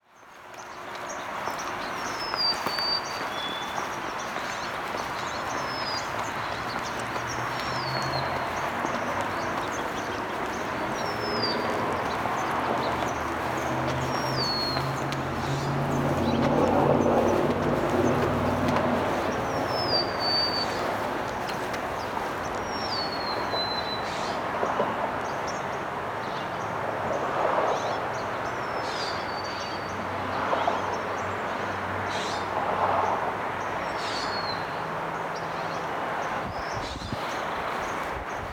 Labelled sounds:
Golden-crowned Sparrow (Zonotrichia atricapilla)
- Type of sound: song, subsong
- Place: Fremont / Dela Vina (near Monterey), Monterey County, California, United States
- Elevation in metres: 20
- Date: 2019-09-28 7:50